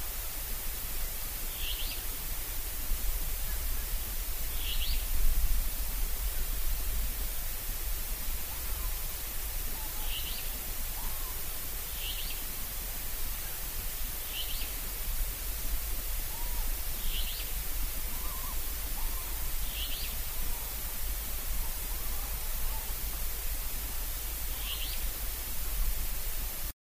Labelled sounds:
Alder Flycatcher (Empidonax alnorum)
- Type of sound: song